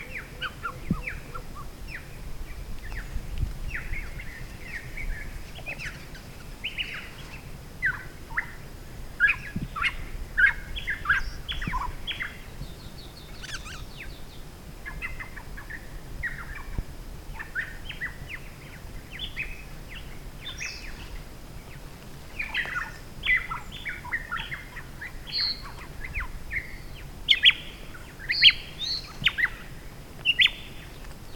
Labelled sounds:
Samoan Triller (Lalage sharpei)
- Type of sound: call
- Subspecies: tenebrosa
- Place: A'opo Forest Preserve, Mt. Silisili, Gaga'ifomauga, Savai'i, Western Samoa
- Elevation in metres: 1600
- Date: 2014-02-15 16:30
- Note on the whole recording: Individual seen feeding in low shrub in lava flow area near camp